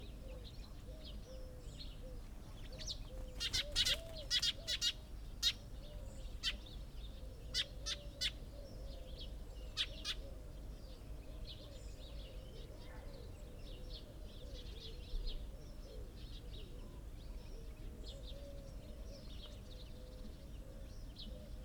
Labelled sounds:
Eurasian Tree Sparrow (Passer montanus)
- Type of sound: call
- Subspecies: montanus
- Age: adult
- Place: Ryedale District, (near Helperthorpe), North Yorkshire, England, United Kingdom
- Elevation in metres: 80
- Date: 2021-01-24 07:58
- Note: Tree sparrow call ... dpa 460s clipped to twigs to Zoom H5 ... taken from extended recording ... background noise